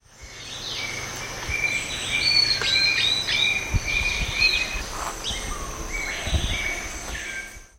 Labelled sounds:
Southern Beardless Tyrannulet (Camptostoma obsoletum)
- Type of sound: song
- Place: Rio Grande forest reserve, Bolívar, Venezuela
- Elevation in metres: 160
- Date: 2015-02-06 08:30